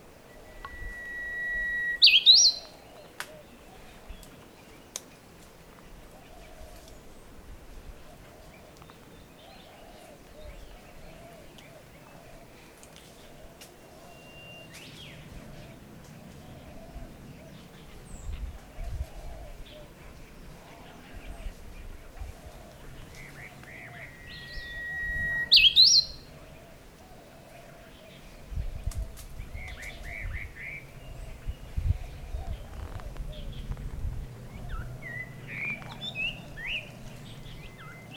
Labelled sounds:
Brown-flanked Bush Warbler (Horornis fortipes)
- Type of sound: song